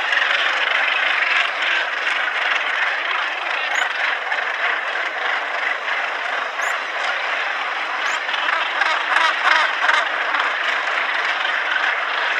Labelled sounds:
Northern Gannet (Morus bassanus)
- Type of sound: call